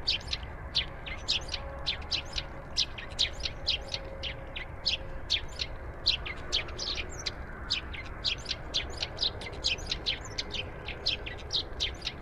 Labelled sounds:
Eurasian Tree Sparrow (Passer montanus)
- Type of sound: song